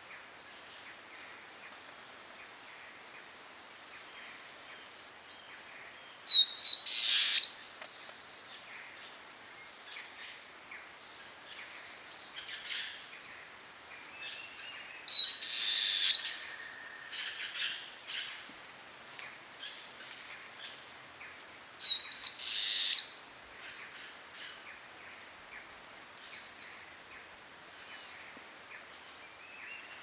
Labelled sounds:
Ochre-rumped Antbird (Drymophila ochropyga)
- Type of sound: song